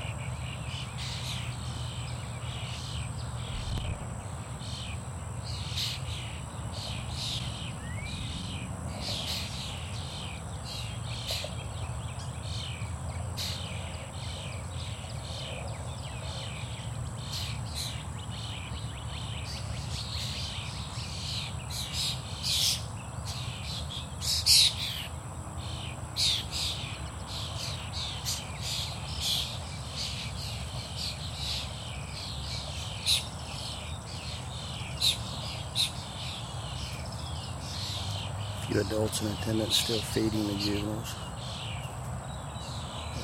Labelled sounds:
Common Starling (Sturnus vulgaris)